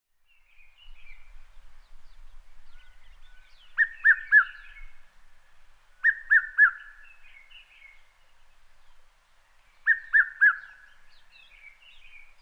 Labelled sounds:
Red-chested Cuckoo (Cuculus solitarius)
- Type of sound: song
- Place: Monk's Cowl, Drakensberg, KwaZulu-Natal, South Africa
- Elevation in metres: 1500
- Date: 2015-11-21 09:00